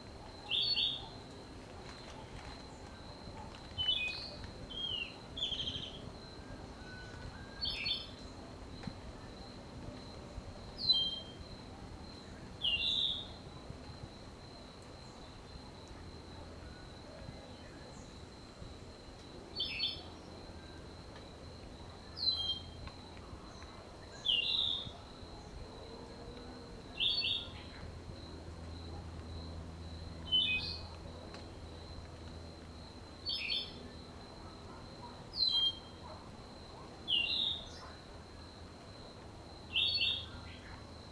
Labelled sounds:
Andean Solitaire (Myadestes ralloides)
- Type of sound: song